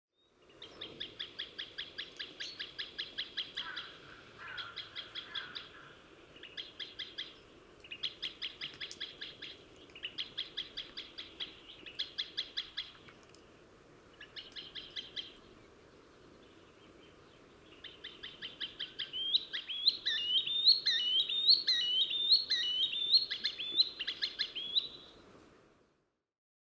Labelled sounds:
Green Sandpiper (Tringa ochropus)
- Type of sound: call, song
- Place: Stange, Hedmark, Norway
- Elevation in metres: 150
- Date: 2019-05-04 10:47